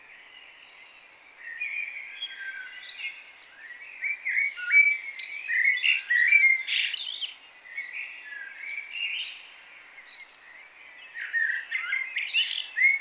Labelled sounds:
Common Blackbird (Turdus merula)
- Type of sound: dawn song, song
- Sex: male
- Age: adult
- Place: La Roche-sur-Yon, Vendée, Pays de la Loire, France
- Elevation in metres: 60
- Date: 2023-03-19 06:19
- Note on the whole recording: same birds as XC787142